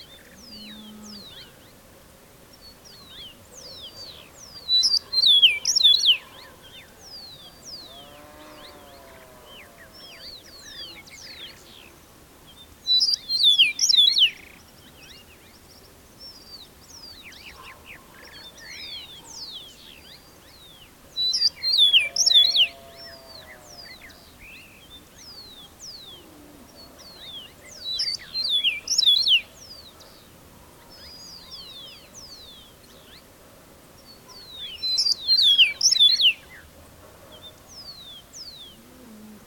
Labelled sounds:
Eastern Meadowlark (Sturnella magna)
- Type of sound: song